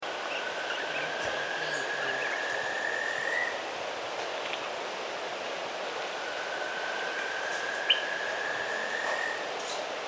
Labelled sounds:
Scaly-throated Honeyguide (Indicator variegatus)
- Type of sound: call
- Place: Franklin Park, South Africa
- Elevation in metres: 900
- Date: 2018-06-25 09:00